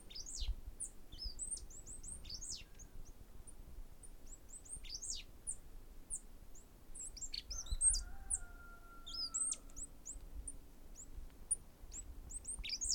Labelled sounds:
Grey-browed Brushfinch (Arremon assimilis)